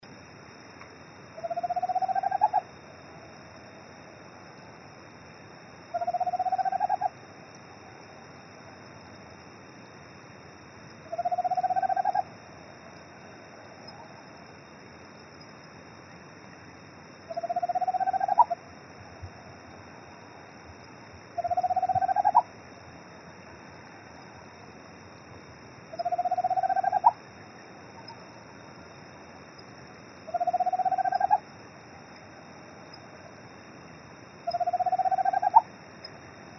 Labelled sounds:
Tropical Screech Owl (Megascops choliba)
- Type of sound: song
- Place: Serra do Itapeti, Mogi das Cruzes, State of São Paulo, Brazil
- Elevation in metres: 900
- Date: 2012-12-07 03:00